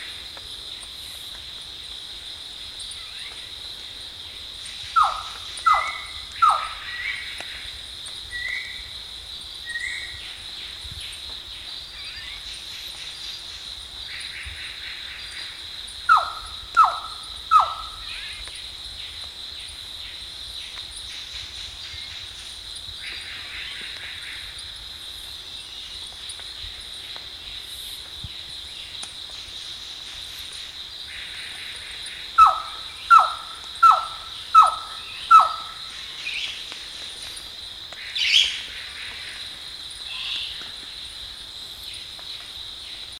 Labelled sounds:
Makira Honeyeater (Meliarchus sclateri)
- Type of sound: call